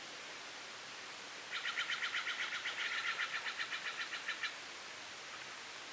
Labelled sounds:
Steller's Jay (Cyanocitta stelleri)
- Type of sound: call
- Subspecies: macrolopha
- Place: Well Gulch Nature Trail, Lory State Park, Larimer County, Colorado, United States
- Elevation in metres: 1850
- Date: 2015-11-22 07:50
- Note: Rapid series of notes given simultaneously by 2 birds. Recording amplified and filtered